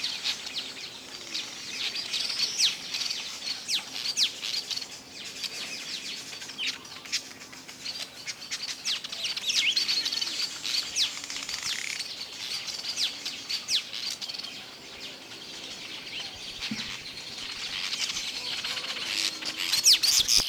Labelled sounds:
Village Weaver (Ploceus cucullatus)